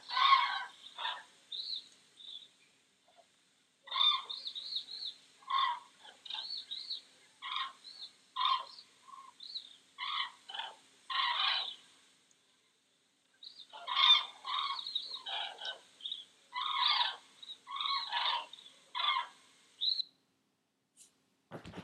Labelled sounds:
Common Crane (Grus grus)
- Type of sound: flight call, night migration
- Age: juvenile
- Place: Greiweldeng, Réimech, Distrikt Gréiwemaacher, Luxembourg
- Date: 2019-10-07 22:00
- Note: 2 species? flying over a riverside village on a calm cloudy night (probably quite ordinary migrating birds but they sounded so clear and close)